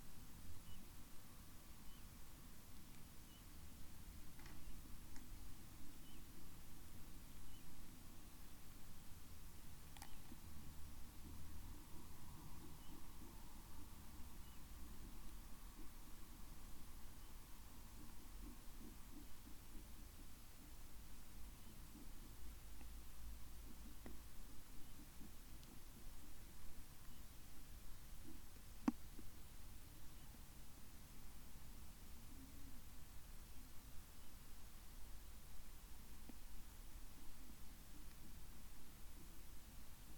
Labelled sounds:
Little Ringed Plover (Charadrius dubius)
- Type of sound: nocturnal flight call